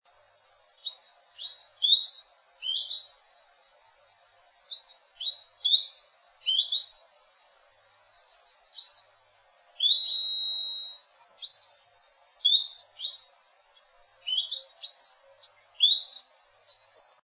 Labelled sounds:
Ochre-cheeked Spinetail (Synallaxis scutata)
- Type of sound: call, song
- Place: Río Arazayal, Orán, Salta -22.40, -64.25, Argentina
- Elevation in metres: 600
- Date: 1998-07-19 16:00
- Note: A pair moving in forest undergrowth